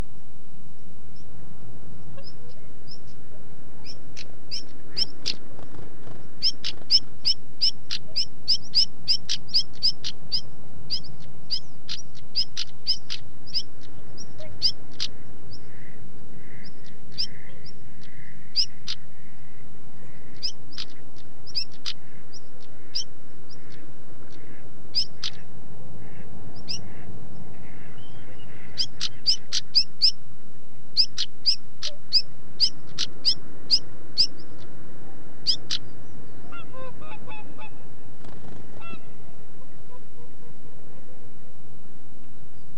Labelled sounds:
European Stonechat (Saxicola rubicola)
- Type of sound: call
- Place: Carne, Wexford, County Wexford, Ireland
- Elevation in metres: 0
- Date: 2022-09-08 07:30